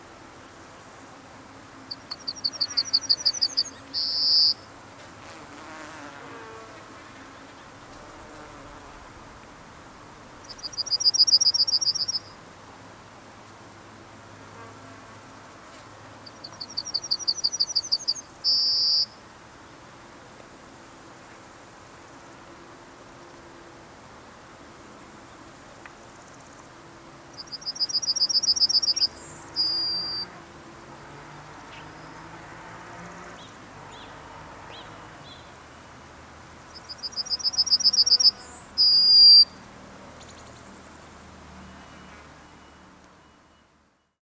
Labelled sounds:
Yellowhammer (Emberiza citrinella)
- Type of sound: song